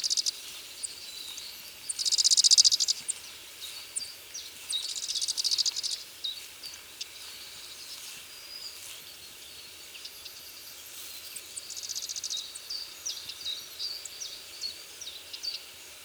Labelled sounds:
Cirl Bunting (Emberiza cirlus)